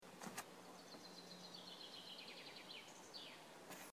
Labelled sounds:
Common Chaffinch (Fringilla coelebs)
- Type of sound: song
- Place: Alttann, Wolfegg (near Ravensburg), Baden-Württemberg, Germany
- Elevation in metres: 650
- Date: 2018-06-22 06:00
- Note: Sorry for the bad quality. Forest habitat with a relatively small stream 50 m away. The song recording comes form the area where the stream is